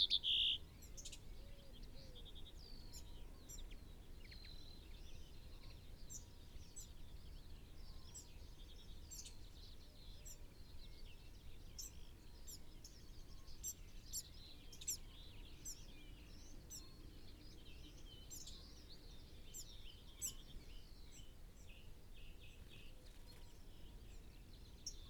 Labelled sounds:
Common Linnet (Linaria cannabina)
- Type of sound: song